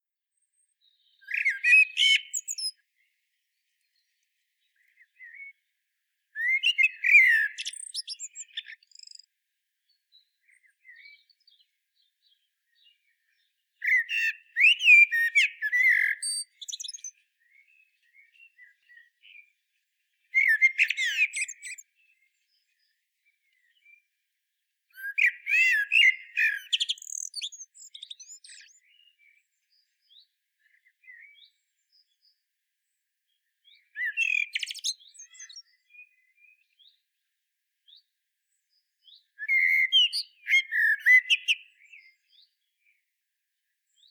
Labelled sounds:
Common Blackbird (Turdus merula)
- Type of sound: song
- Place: Recklinghausen, Ruhrgebiet, Nordrhein-Westfalen, Germany
- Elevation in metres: 60
- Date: 2017-03-26 14:41